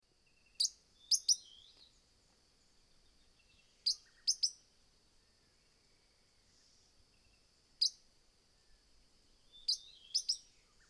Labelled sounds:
Yellow-lored Tody-Flycatcher (Todirostrum poliocephalum)
- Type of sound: song
- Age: adult
- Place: Poções, State of Bahia, Brazil
- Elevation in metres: 950
- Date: 2023-03-19 7:55